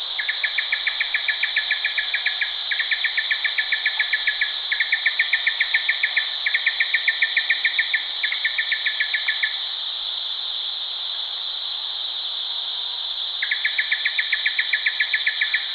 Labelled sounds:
Moustached Tinkerbird (Pogoniulus leucomystax)
- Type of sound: song